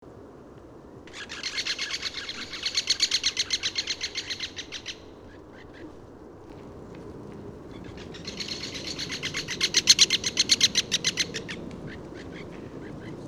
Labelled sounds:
Great Spotted Woodpecker (Dendrocopos major)
- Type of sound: call
- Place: Paris, Paris, Île-de-France, France
- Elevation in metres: 50
- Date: 2011-01-30 11:30
- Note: 5em ind